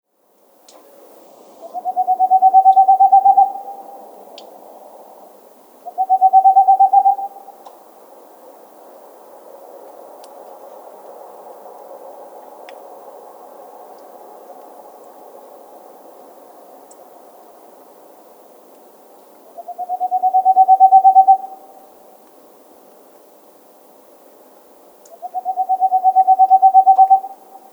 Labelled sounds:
Boreal Owl (Aegolius funereus)
- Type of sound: song
- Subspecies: funereus
- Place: Melkefoss, Sør-Varanger, Finnmark, Norway
- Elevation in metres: 30
- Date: 2016-04-05 21:30